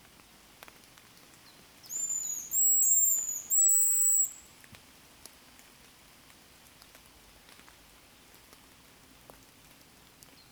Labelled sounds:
Eurasian Pygmy Owl (Glaucidium passerinum)
- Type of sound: call
- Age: juvenile
- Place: Elkšņu pagasts, Viesīte Municipality, Latvia
- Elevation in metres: 120
- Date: 2020-08-05 17:36